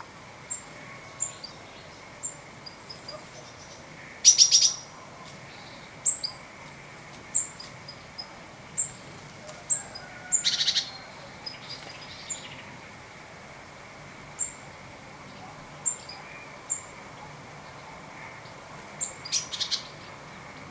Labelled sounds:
Great Tit (Parus major)
- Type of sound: call